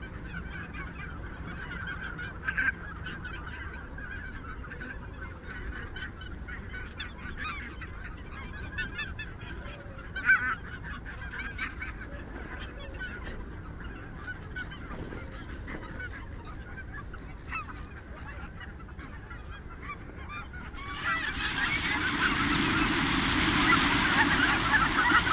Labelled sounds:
Greater White-fronted Goose (Anser albifrons)
- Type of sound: call